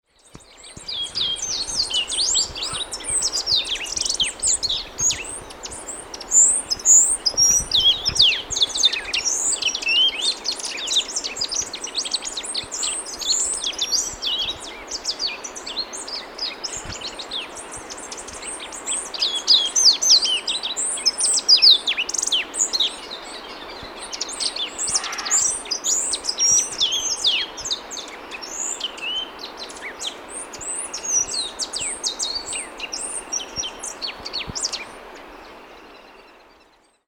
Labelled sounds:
Pale-naped Brushfinch (Atlapetes pallidinucha)
- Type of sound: song
- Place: BioAndina Reserve, Guasca, Cundinamarca, Colombia
- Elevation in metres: 2900
- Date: 2016-01-11 06:45